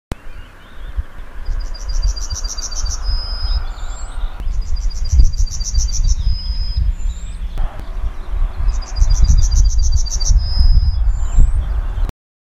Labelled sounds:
Yellowhammer (Emberiza citrinella)
- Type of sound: song
- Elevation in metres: 400
- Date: 2011-05-21 04:55